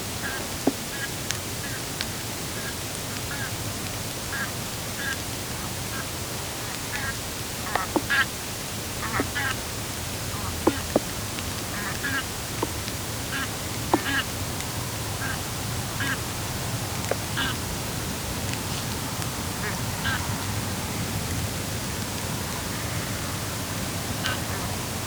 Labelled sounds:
Pink-footed Goose (Anser brachyrhynchus)
- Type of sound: flight call
- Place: Eastern Region, Iceland
- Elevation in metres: 440
- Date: 2018-08-02 09:00